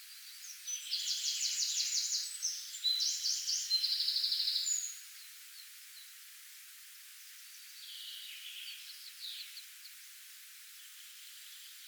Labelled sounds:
Eurasian Wren (Troglodytes troglodytes)
- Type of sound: song